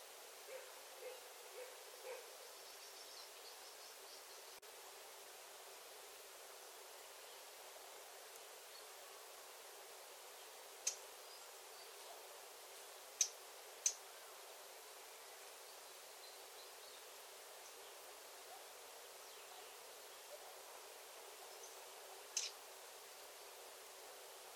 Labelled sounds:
Eurasian Blackcap (Sylvia atricapilla)
- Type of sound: call